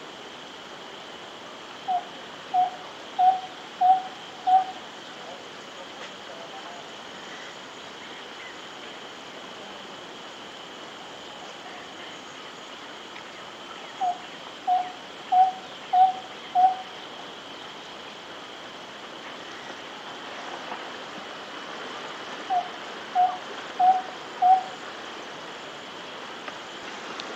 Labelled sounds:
White-lored Antpitta (Hylopezus fulviventris)
- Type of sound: song